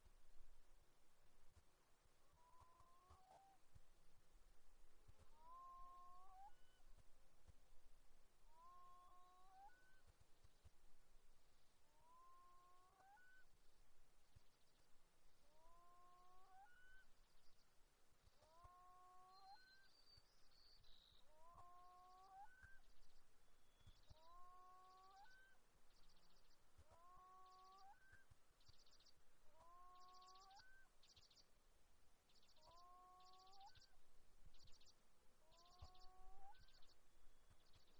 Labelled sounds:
Pacific Loon (Gavia pacifica)
- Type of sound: call
- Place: Pamitchtuk Lake, Alaska, United States
- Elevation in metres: 565
- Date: 2019-06-18
- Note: Site located above the northern shoreline of Pamitchtuk Lake, about 45 meters from the shore. The slope above the site was thick with low vegetation. Soil between the shore and the microphone was very soft, fine textured, and muddy. Viereck Class II.C.1.a. Closed Low Dwarf Birch Scrub